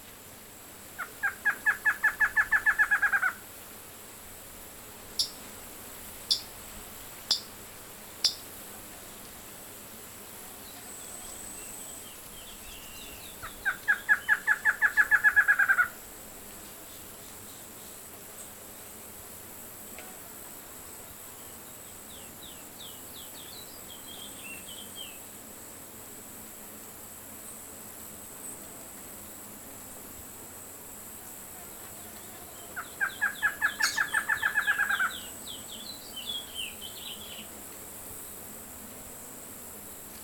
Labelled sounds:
Bar-crested Antshrike (Thamnophilus multistriatus)
- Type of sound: song
- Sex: male
- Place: Reserva Natural La Montaña del Ocaso, Quimbaya, Quindío, Colombia
- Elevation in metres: 1000
- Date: 2013-01-10 11:30
- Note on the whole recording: Macho observado en arbustos al borde de carretera